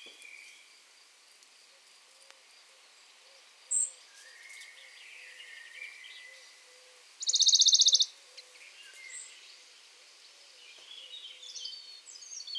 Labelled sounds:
Western Bonelli's Warbler (Phylloscopus bonelli)
- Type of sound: song